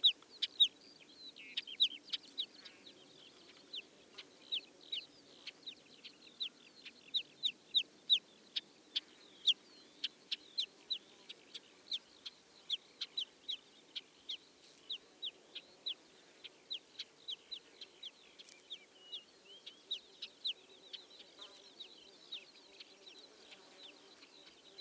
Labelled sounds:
Isabelline Wheatear (Oenanthe isabellina)